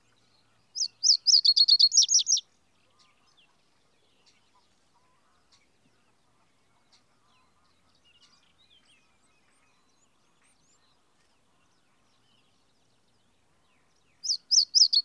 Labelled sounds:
Common Reed Bunting (Emberiza schoeniclus)
- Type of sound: song
- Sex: male
- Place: Asköviken, Västerås, Sweden
- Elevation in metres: 10
- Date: 2016-05-08 04:34
- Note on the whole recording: Song from a male in a bush close to the wetland. The same bird as XC317788, with a little different song